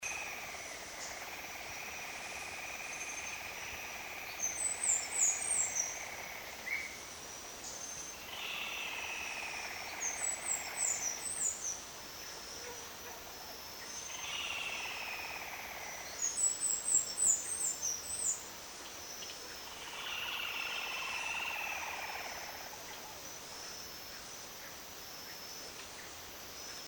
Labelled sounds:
Orange-billed Sparrow (Arremon aurantiirostris)
- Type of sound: song
- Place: Cockscomb Basin Jaguar Preserve, Dangriga Prov., Belize
- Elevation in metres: 70
- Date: 1994-03-14
- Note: Natural song from understory